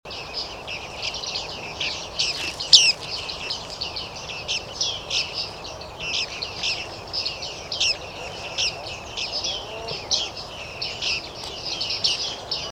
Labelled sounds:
Bearded Reedling (Panurus biarmicus)
- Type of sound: call
- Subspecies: biarmicus
- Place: Uisge Tatha, Errol, Perth and Kinross, Scotland, United Kingdom
- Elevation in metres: 10
- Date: 2021-12-21 10:00